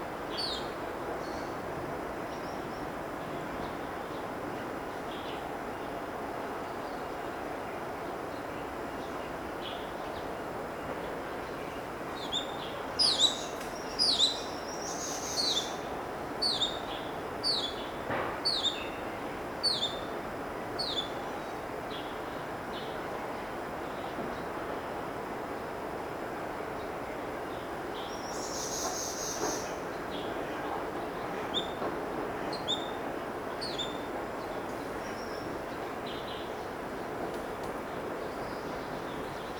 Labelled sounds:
Crested Goshawk (Accipiter trivirgatus)